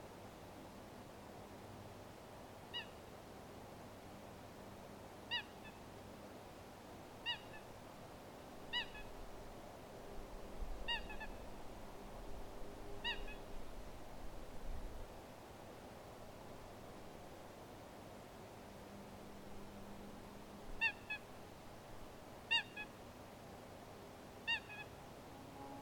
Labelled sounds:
Eurasian Coot (Fulica atra)
- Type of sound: nocturnal flight call
- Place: Great Britain (near Hemel Hempstead), Hertfordshire, England, United Kingdom
- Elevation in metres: 100
- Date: 2020-05-06 00:00